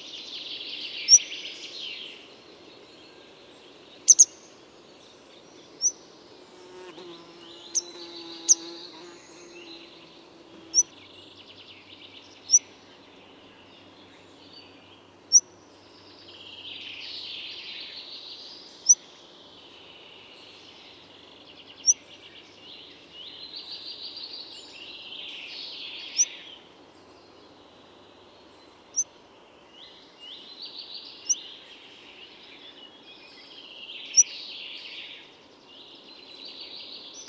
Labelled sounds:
Grey Wagtail (Motacilla cinerea)
- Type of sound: call